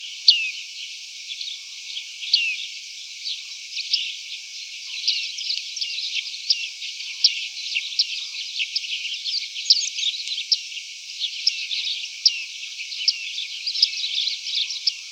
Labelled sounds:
Bearded Reedling (Panurus biarmicus)
- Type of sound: call
- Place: Marais de Remoules (Camargue), Arles, Bouches-du-Rhone, France
- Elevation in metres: 0
- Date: 2017-02-26 08:00